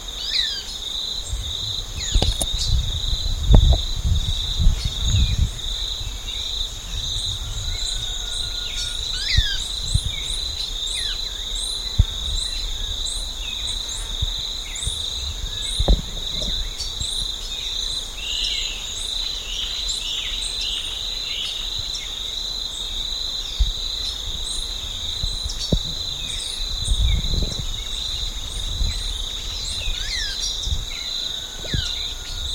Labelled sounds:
Maranon Spinetail (Synallaxis maranonica)
- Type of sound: territorial calling?